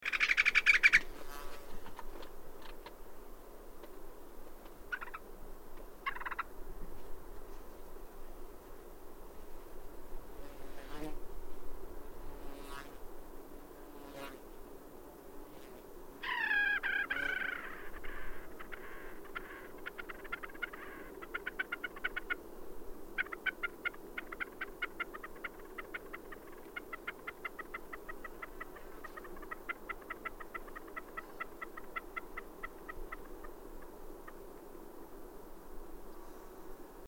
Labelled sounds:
White-tailed Ptarmigan (Lagopus leucura)
- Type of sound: call
- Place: Mount Fremont Trail, Sunrise, Mount Rainier National Park, Pierce County, Washington, United States
- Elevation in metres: 2180
- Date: 2009-09-22 08:30
- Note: hen calling in response to playback